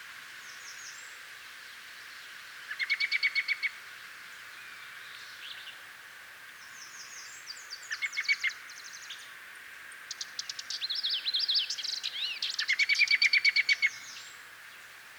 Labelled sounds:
American Robin (Turdus migratorius)
- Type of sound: call